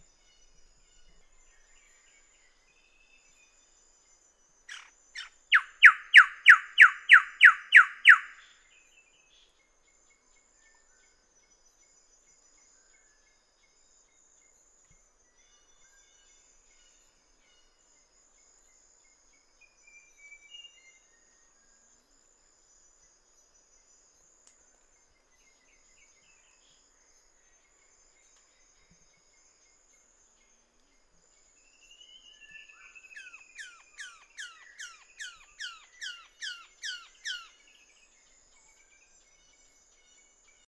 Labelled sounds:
Wilson's Bird-of-paradise (Diphyllodes respublica)
- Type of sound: call